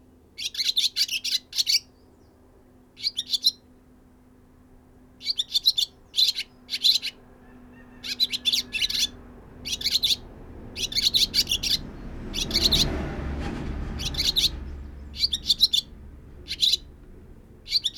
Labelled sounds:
Barn Swallow (Hirundo rustica)
- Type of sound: song